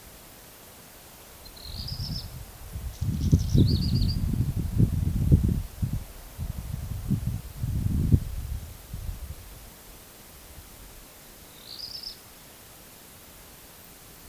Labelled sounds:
Black Redstart (Phoenicurus ochruros)
- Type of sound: song
- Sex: male
- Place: La Faute-sur-Mer, Vendée, Pays de la Loire, France
- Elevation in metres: 10
- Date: 2023-04-21 06:00